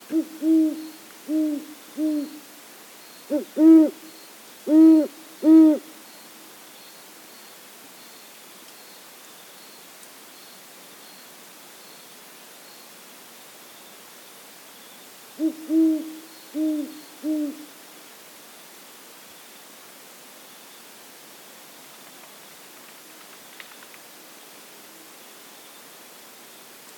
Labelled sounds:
Great Horned Owl (Bubo virginianus)
- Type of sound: song
- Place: Glendora Ridge Motorway, San Gabriel Mountains, Los Angeles County, California, United States
- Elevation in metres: 750
- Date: 2020-04-18 20:39